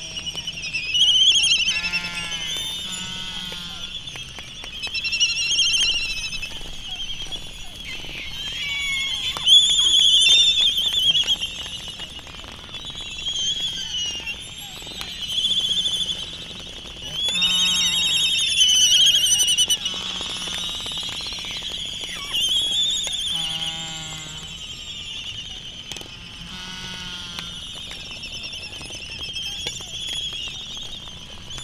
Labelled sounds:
Laysan Albatross (Phoebastria immutabilis)